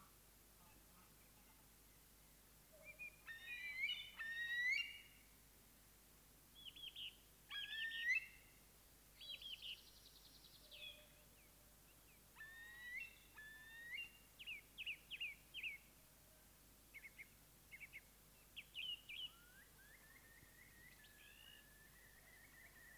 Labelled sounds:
Song Thrush (Turdus philomelos)
- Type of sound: song